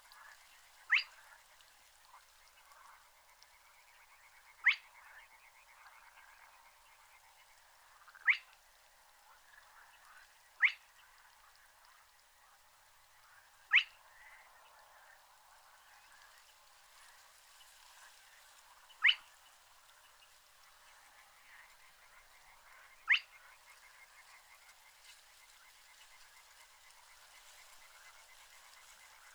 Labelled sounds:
Spotted Crake (Porzana porzana)
- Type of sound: song